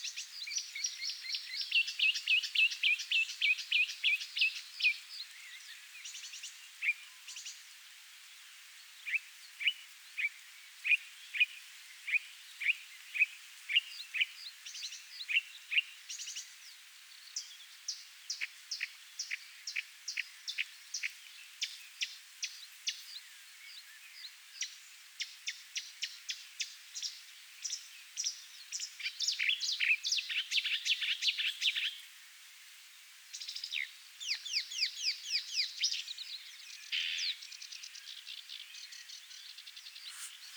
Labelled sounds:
Marsh Warbler (Acrocephalus palustris)
- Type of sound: song